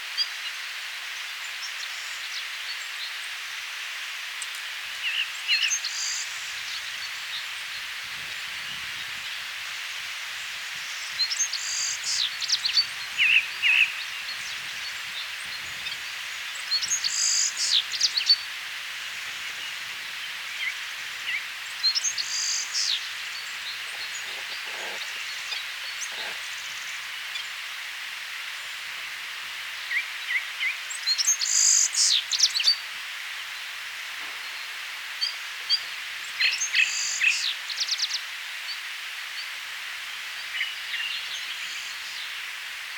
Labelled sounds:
Citril Finch (Carduelis citrinella)